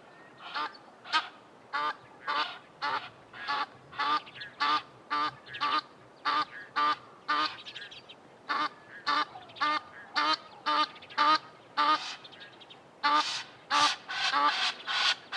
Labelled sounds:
Egyptian Goose (Alopochen aegyptiaca)